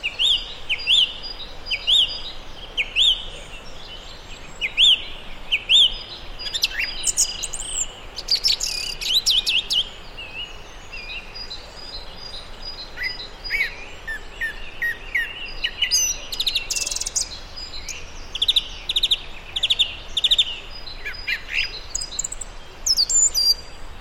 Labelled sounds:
Song Thrush (Turdus philomelos)
- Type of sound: song